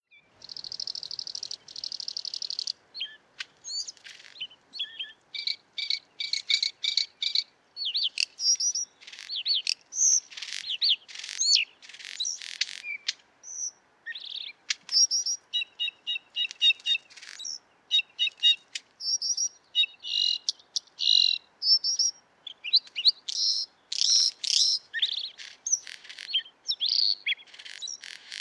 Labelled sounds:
Bluethroat (Luscinia svecica)
- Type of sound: song
- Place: Pulsujärvi, Kiruna Municipality, Norrbottens län, Sweden
- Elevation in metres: 480
- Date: 2021-05-31 21:00